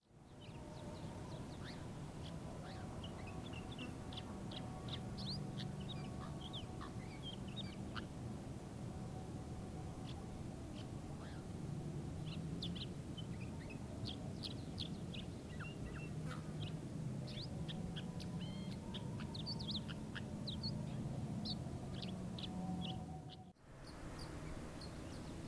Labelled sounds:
Hooded Wheatear (Oenanthe monacha)
- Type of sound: song
- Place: Jebel Hafeet, Al Ain, Eastern Region, Abu Dhabi, United Arab Emirates
- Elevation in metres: 1000
- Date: 2016-02-13 12:00
- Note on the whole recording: Male singing quite close but very quietly by main road below last carpark on top of the Jebel. Two cuts here, with noisy passing cars cut out. A very elusive species in the UAE, but this location holds several pairs